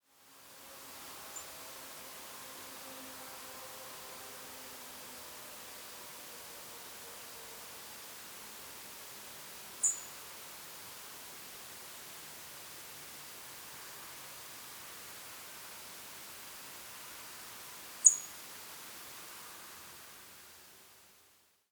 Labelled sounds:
Song Thrush (Turdus philomelos)
- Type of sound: nocturnal flight call
- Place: Urbanização Mato Santo Espírito, Tavira, Faro, Portugal
- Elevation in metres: 30
- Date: 2020-10-25 02:58